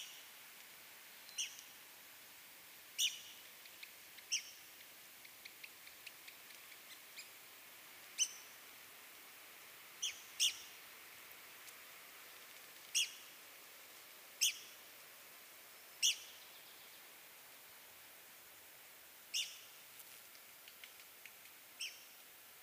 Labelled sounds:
Red-cockaded Woodpecker (Leuconotopicus borealis)